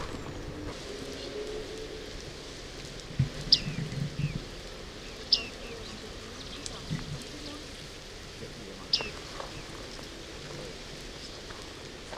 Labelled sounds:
Bearded Reedling (Panurus biarmicus)
- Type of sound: call
- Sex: male
- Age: adult
- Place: Segrià (near Utxesa), Lleida, Catalunya, Spain
- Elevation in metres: 150
- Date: 2023-03-26 10:40